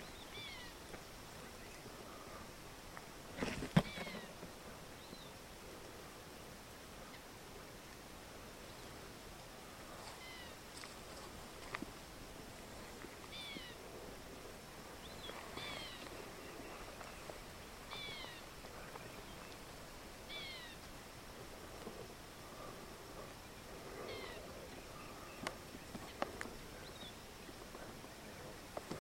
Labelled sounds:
Black-throated Finch (Poephila cincta)
- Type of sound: call